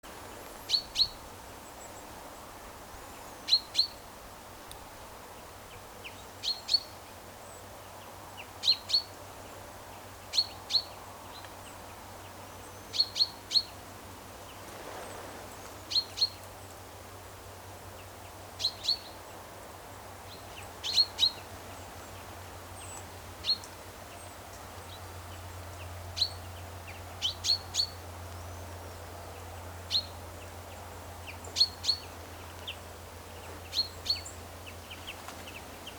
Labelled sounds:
Common Chaffinch (Fringilla coelebs)
- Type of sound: call
- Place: Dubovskiy rayon, Volgogradskaya oblast', Russian Federation
- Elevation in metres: 130
- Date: 2016-10-10 06:00